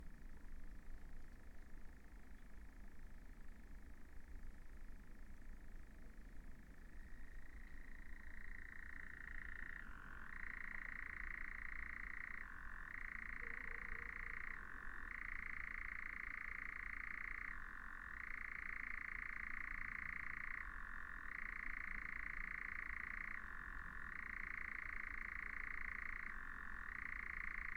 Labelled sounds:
European Nightjar (Caprimulgus europaeus)
- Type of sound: flight call, song
- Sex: male
- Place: Bernissart, Hainaut, Wallonie, Belgium
- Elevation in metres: 20
- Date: 2020-06-10 22:45
- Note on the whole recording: Due to fact this specie is endangered in Wallonia, to avoid disturbances, the location of the recording is not correct (this my my home, not far from the recording). For the correct location for conservation or scientific purposes, contact me in order to get the coordinates. Duet of male recorded with Telinga and Mxpre3